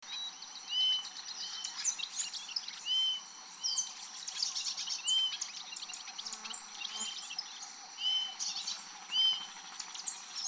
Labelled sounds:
Golden-rumped Euphonia (Chlorophonia cyanocephala)
- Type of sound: call, song
- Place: Porto Seguro, Bahia, Brazil
- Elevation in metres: 80
- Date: 2017-05-13 07:00
- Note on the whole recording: FCF2107 - Fonoteca Casa da Floresta